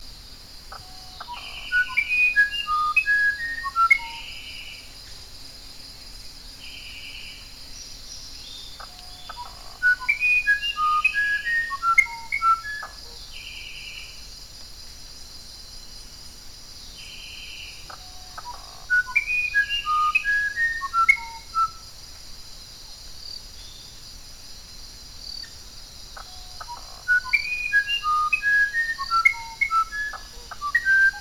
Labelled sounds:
Musician Wren (Cyphorhinus arada)
- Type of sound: song
- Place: Ministerio road, Napo, Ecuador
- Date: 2006-02-16 09:00
- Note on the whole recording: ID certainty 100%. (Archiv. tape 192 side B track 1 seq. A)